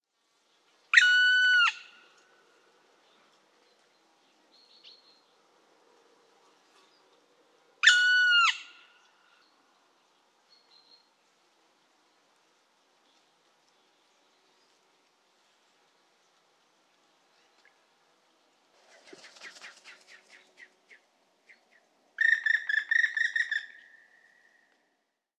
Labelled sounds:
Black Woodpecker (Dryocopus martius)
- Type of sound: call, flight call
- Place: Djäkneböle, Umeå, Västerbottens län, Sweden
- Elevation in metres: 40
- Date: 2022-07-31 06:00